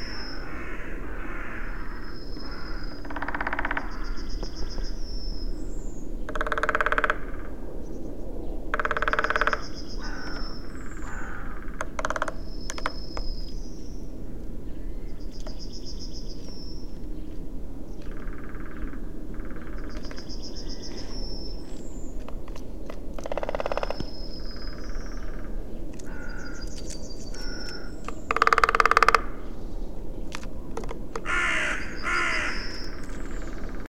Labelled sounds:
Lesser Spotted Woodpecker (Dryobates minor)
- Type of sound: drumming